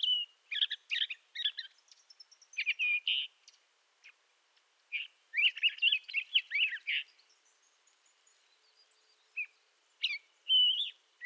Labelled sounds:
Crissal Thrasher (Toxostoma crissale)
- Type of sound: song